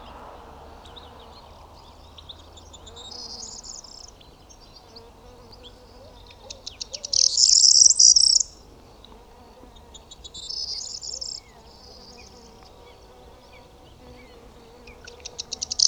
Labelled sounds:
Corn Bunting (Emberiza calandra)
- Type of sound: song